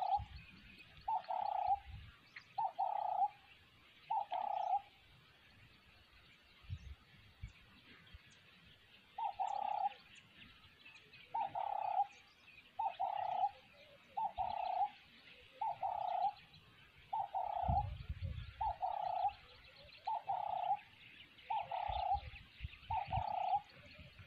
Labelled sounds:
Ring-necked Dove (Streptopelia capicola)
- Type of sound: song